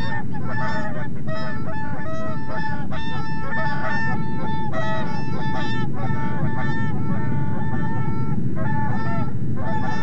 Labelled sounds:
Whooper Swan (Cygnus cygnus)
- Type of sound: nocturnal flight call